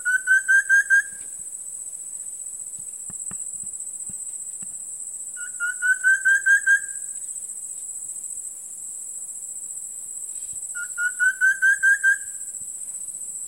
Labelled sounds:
Thicket Antpitta (Hylopezus dives)
- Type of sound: song
- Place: Buenaventura, Valle del Cauca, Colombia
- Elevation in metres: 130
- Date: 2014-03-15 10:00
- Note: at Inside the rainforest , on the ground